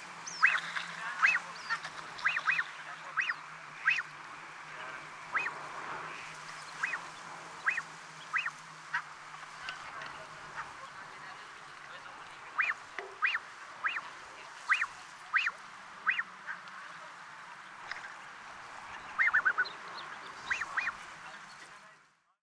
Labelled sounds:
Blue-winged Goose (Cyanochen cyanoptera)
- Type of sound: call